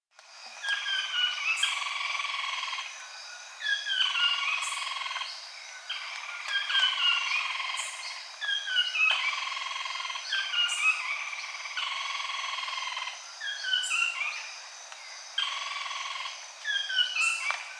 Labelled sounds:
Olive-backed Foliage-gleaner (Automolus infuscatus)
- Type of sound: song
- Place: Amazon Manu Lodge, Madre de Dios, Peru
- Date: 2009-07-23 06:00
- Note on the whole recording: ID certainty 100%. (Archiv. tape 543 side A track 87 seq. A)